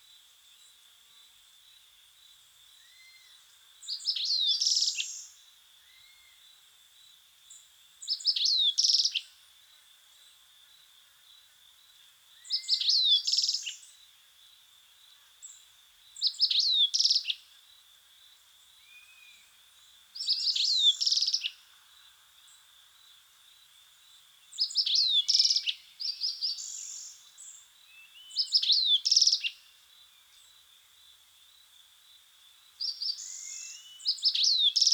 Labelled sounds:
Yellow-eyed Junco (Junco phaeonotus)